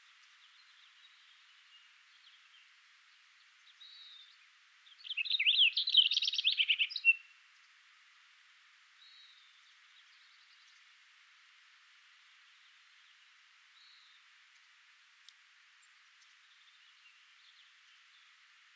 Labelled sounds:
Cassin's Finch (Haemorhous cassinii)
- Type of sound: song